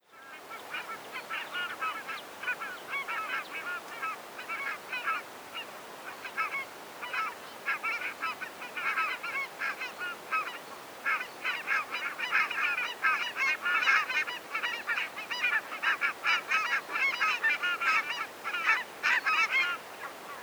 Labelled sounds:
Barnacle Goose (Branta leucopsis)
- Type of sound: flight call
- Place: Sääre, Saaremaa Parish, Saare County, Estonia
- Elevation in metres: 0
- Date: 2021-10-13 08:00
- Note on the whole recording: Migrating flocks. HPF